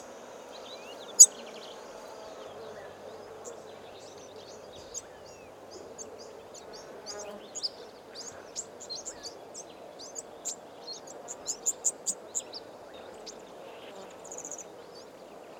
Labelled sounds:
Red-collared Widowbird (Euplectes ardens)
- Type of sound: song
- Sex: male
- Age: adult
- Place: Makana Local Municipality (near Grahamstown), Western District, Eastern Cape, South Africa
- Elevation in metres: 440
- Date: 0221-02-06 10:00
- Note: Bird seen flying around and displaying to females that were feeding on grass seeds between bushes